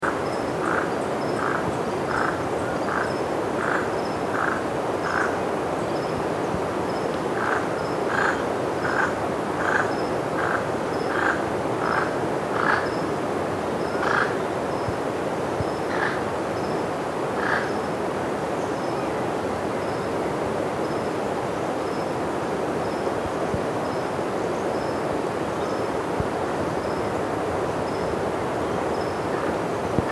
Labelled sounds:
Yellow-browed Toucanet (Aulacorhynchus huallagae)
- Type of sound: song
- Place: el Orfedon, rio Huabayacu, San Martin, Peru
- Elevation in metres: 2380
- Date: 2013-07-05 10:00